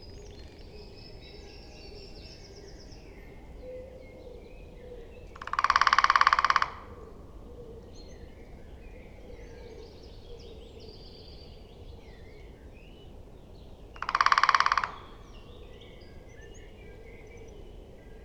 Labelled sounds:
Lesser Spotted Woodpecker (Dryobates minor)
- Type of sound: drumming